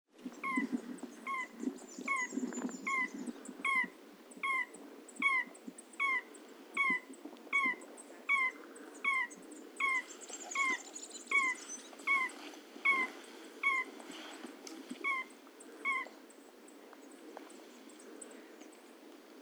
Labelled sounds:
Unicolored Tapaculo (Scytalopus unicolor)
- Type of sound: call
- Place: Bosque protector Pagaibamba, Chotas, Cajamarca, Peru
- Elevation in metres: 3200
- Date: 2008-08-16 17:37
- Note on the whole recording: Probably after playback. at 0:34 playback starts, at 0:54 bird responds more vigorously than before. In forest/paja ecotone. Only part of song. Birds first encountered in nearby Paja Blanca in 2007 by Dan Lane and Fernando Angulo on a Corbidi trip